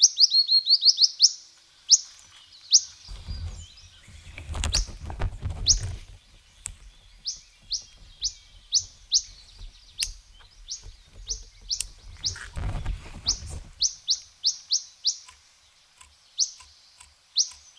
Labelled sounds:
Chinese Leaf Warbler (Phylloscopus yunnanensis)
- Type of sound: call